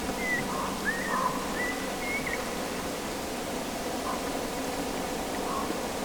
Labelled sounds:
Eurasian Pygmy Owl (Glaucidium passerinum)
- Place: Gisslaren, Uppland, Sweden
- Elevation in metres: 30
- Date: 2021-02-16 16:53
- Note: Clearcut in coniferous forest